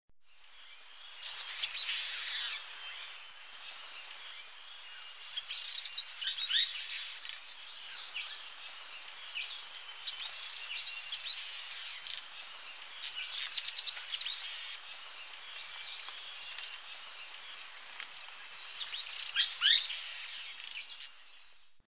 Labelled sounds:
Slaty Finch (Haplospiza rustica)
- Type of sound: song
- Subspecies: rustica
- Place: Pichincha: Tandayapa ridge 3 km SSW Tandayapa, Ecuador
- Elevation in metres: 2150